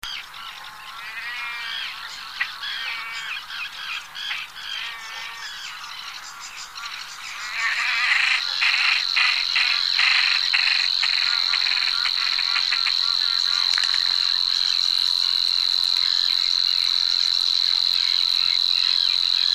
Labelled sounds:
Savi's Warbler (Locustella luscinioides)
- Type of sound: song
- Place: Poldervaart, Schiedam, South Holland, Netherlands
- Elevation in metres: 0
- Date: 2013-04-28 07:00